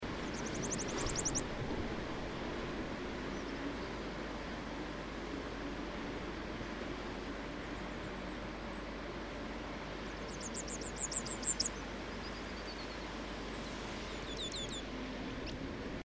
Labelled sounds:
Grassland Yellow Finch (Sicalis luteola)
- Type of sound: song
- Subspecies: luteola
- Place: Sweet Vale, Saint George, Barbados
- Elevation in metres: 220
- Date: 2019-08-25 10:30